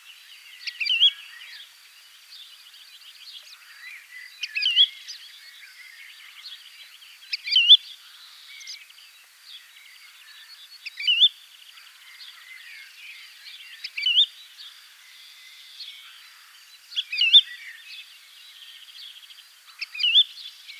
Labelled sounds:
Woodlark (Lullula arborea)
- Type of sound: call